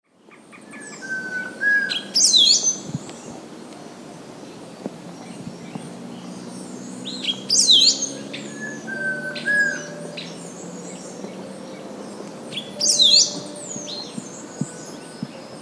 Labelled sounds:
Black-cowled Saltator (Saltator nigriceps)
- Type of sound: song
- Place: Parque Universitario (PUEAR), Universidad Nacional de Loja, Loja, Ecuador
- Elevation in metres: 2300
- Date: 2016-12-08 10:00